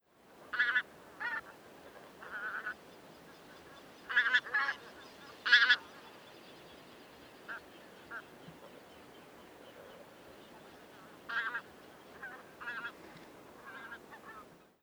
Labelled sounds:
Tundra Bean Goose (Anser serrirostris)
- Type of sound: flight call, wingbeats
- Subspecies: rossicus
- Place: Kukevere, Järva Parish, Järva maakond, Estonia
- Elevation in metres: 90
- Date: 2021-04-11 17:00